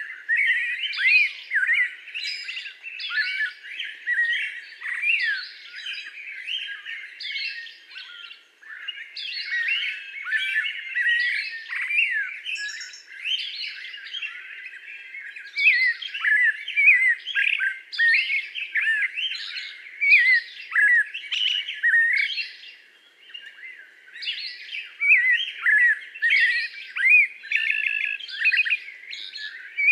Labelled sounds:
Rufous-backed Thrush (Turdus rufopalliatus)